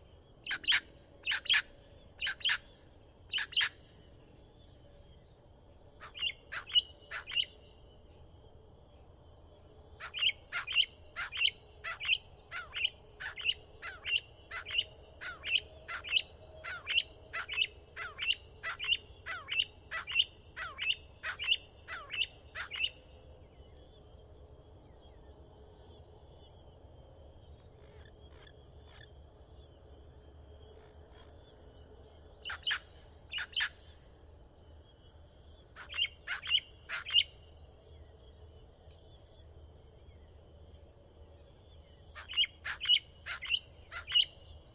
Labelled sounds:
Red-lored Amazon (Amazona autumnalis)
- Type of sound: song